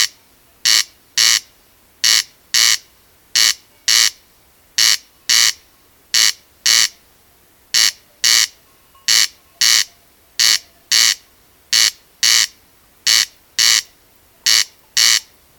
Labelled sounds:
Corn Crake (Crex crex)
- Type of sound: song